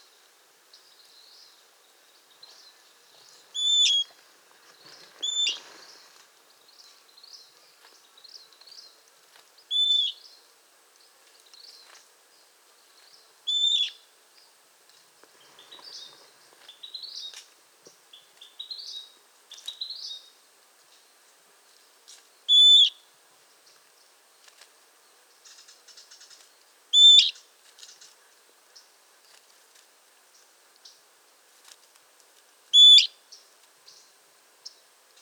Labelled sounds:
Northern Beardless Tyrannulet (Camptostoma imberbe)
- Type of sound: call